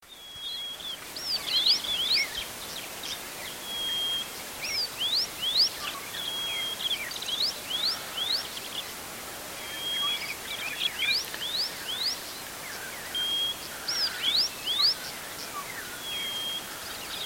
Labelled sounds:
Cinnamon-breasted Warbler (Euryptila subcinnamomea)
- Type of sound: call
- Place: Aberdeen Plain, Western District, Eastern Cape, South Africa
- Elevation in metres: 900
- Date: 2018-10-04 06:30